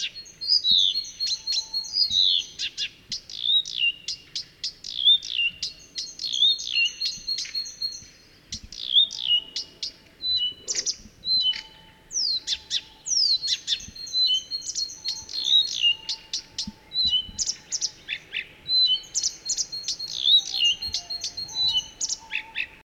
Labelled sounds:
Blyth's Reed Warbler (Acrocephalus dumetorum)
- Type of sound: song